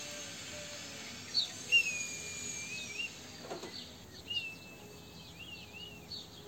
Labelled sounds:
Red Kite (Milvus milvus)
- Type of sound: call
- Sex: male
- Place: Cuenca Alta del Manzanares (near Soto del Real), Madrid, Comunidad de Madrid, Spain
- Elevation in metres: 950
- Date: 2020-05-08 13:07